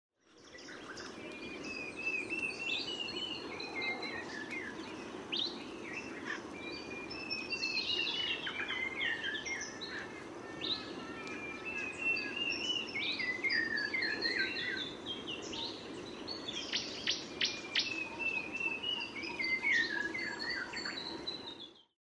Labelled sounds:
Red-capped Robin-Chat (Cossypha natalensis)
- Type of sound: song
- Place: St Lucia area, Kwazulu-Natal, South Africa
- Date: 2014-11-02 08:00
- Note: Song with imitations